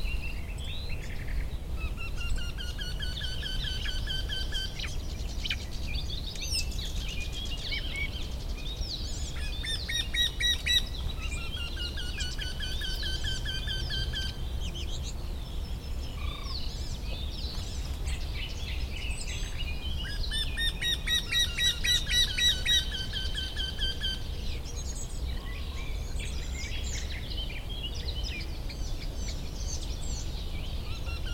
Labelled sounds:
Eurasian Wryneck (Jynx torquilla)
- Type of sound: song